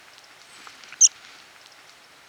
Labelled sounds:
Buff-bellied Pipit (Anthus rubescens)
- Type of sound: flight call
- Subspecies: rubescens
- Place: Arrondissement de Quimper (near Île-de-Sein), Finistère, Bretagne, France
- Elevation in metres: 10
- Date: 2023-10-04 09:30